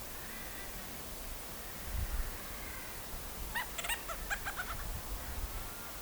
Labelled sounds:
Leach's Storm Petrel (Hydrobates leucorhous)
- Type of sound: song
- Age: adult
- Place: Sule Skerry, Highland Council, Scotland, United Kingdom
- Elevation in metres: 10
- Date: 2021-07-09 01:30
- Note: Nocturnal flight song